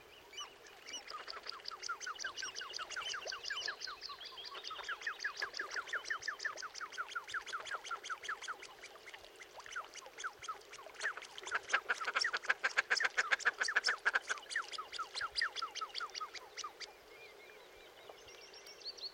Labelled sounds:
Common Shelduck (Tadorna tadorna)
- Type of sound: song
- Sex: male
- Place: Brensholmen, Tromsø, Norway
- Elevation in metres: 10
- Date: 2014-05-24 18:00